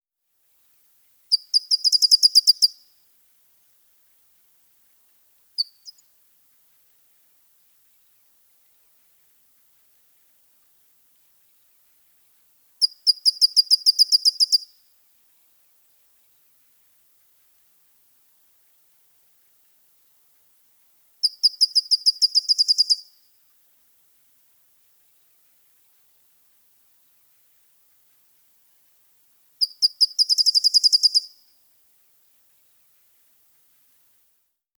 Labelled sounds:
California Towhee (Melozone crissalis)
- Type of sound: song
- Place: Proctor Valley Rd, San Diego County, California, United States
- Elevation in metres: 170
- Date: 2023-05-05 07:23